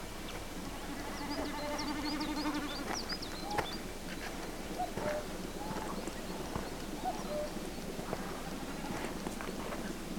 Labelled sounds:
Common Snipe (Gallinago gallinago)